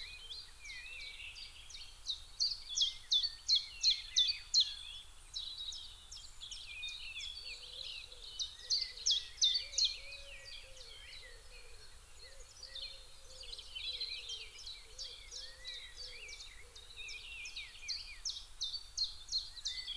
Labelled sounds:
Common Chiffchaff (Phylloscopus collybita)
- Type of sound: song